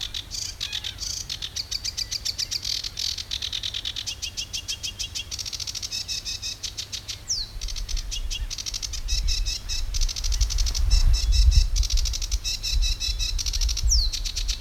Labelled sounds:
Sedge Warbler (Acrocephalus schoenobaenus)
- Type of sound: song